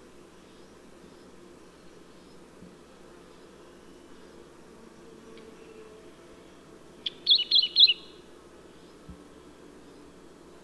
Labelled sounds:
Sulphur-bellied Warbler (Phylloscopus griseolus)
- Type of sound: song